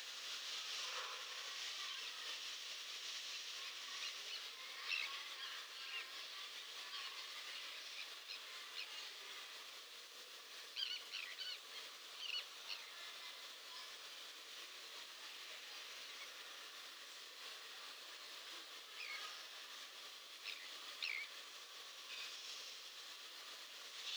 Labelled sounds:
Sandwich Tern (Thalasseus sandvicensis)
- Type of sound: nocturnal flight call
- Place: Plaça Vila VNG - Catalunya, Spain
- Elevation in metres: 20
- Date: 2024-04-27 00:20